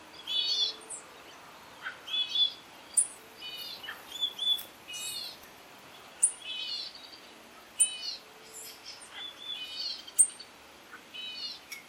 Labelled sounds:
Masked Gnatcatcher (Polioptila dumicola)
- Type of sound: call
- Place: Cristianópolis, Fazenda Marco Polo - Goiás, Brazil
- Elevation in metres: 800
- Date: 2022-07-09 7:14